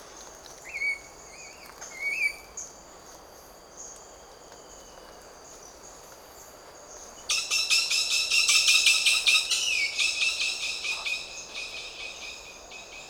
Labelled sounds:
Blue-bellied Parrot (Triclaria malachitacea)
- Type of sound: call, flight call
- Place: São Francisco do Sul, Santa Catarina, Brazil
- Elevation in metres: 200
- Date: 2020-01-17 10:31